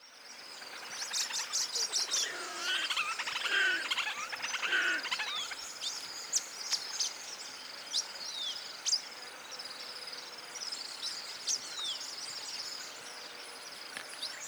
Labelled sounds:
Black Crake (Zapornia flavirostra)
- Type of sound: song
- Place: Réserve de la Rusizi, Burundi
- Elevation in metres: 800
- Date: 2020-02-02 11:00